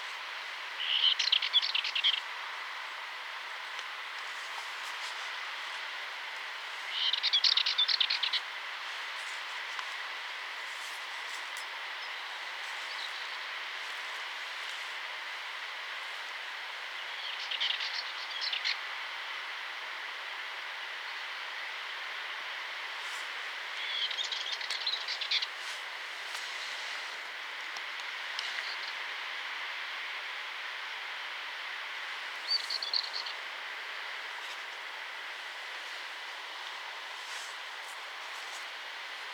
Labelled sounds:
Dartford Warbler (Curruca undata)
- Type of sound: song